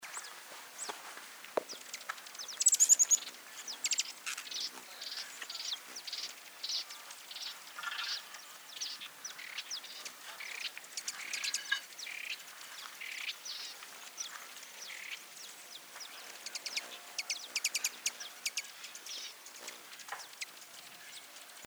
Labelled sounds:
Purple-collared Woodstar (Myrtis fanny)
- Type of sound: call
- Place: Lomas de Lachay, Lima, Peru
- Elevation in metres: 150
- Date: 2013-12-12 09:00